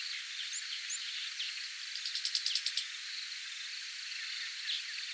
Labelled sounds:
White-winged Widowbird (Euplectes albonotatus)
- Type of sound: call
- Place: City of Matlosana (near Orkney), Northern Free State, Free State, South Africa
- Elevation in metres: 1300
- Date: 2019-11-03 16:00
- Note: Bird calling from reeds at mine dam as it flew past